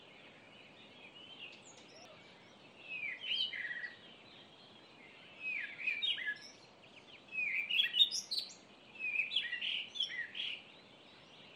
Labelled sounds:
Cape Robin-Chat (Cossypha caffra)
- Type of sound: song
- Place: Grahamstown, Western District, Eastern Cape, South Africa
- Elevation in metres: 600
- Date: 2017-02-24 05:30
- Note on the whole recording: Bird calling early in the dawn chorus from a thick tree in summer